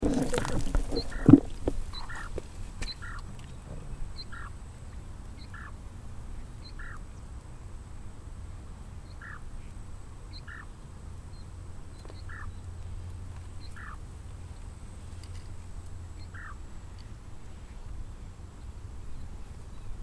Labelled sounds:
Dot-winged Crake (Laterallus spiloptera)
- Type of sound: song
- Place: Rio Luján (Reserva Otamendi), Campana, Prov. Buenos Aires, Argentina
- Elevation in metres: 18
- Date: 2010-10-10 13:39